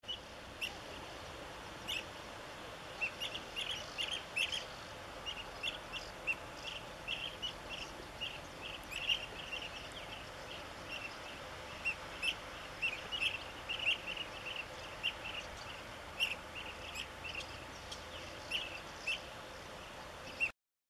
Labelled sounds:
Blue-tailed Bee-eater (Merops philippinus)
- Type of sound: call
- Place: Nal-Damayanti Sagar, Morshi, Amravati, Maharashtra, India
- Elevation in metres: 320
- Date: 2010-06-18 11:30
- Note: Flocks of breeding pairs nesting colonially in sandy banks of dam channel (not canal) seen in every summer. This species is considered as Breeding Migrant in Amravati District